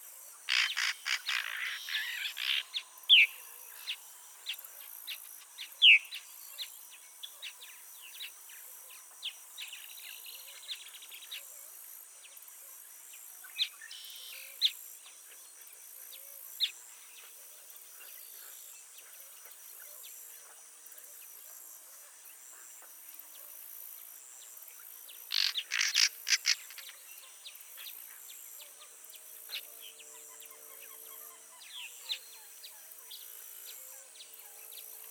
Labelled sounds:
Purple Martin (Progne subis)
- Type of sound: call